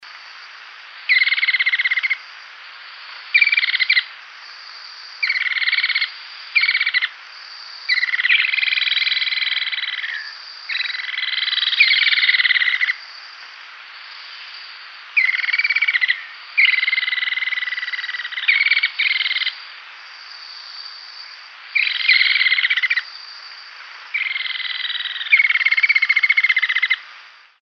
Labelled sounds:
Rusty-backed Antwren (Formicivora rufa)
- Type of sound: song
- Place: Yaguarete Forest, Paraguay
- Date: 2000-08-09